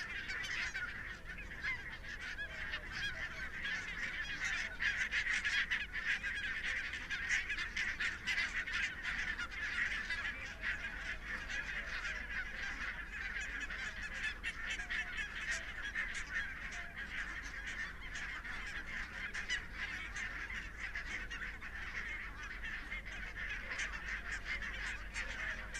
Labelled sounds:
Barnacle Goose (Branta leucopsis)